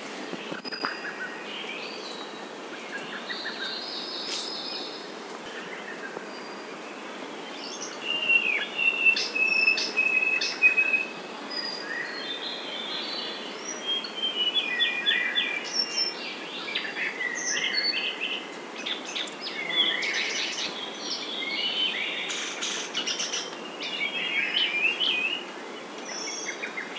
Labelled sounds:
Chinese Blue Flycatcher (Cyornis glaucicomans)
- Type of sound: song